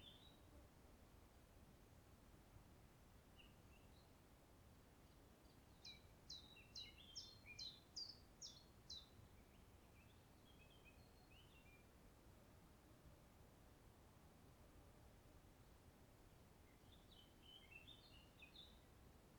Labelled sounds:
Common Chiffchaff (Phylloscopus collybita)